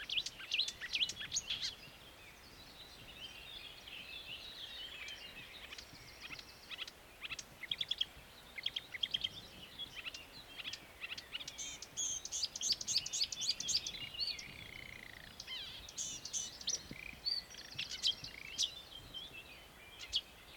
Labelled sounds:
Marsh Warbler (Acrocephalus palustris)
- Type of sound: song